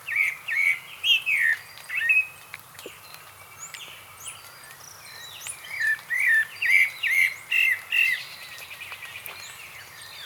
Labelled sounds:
Pale-breasted Thrush (Turdus leucomelas)
- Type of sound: song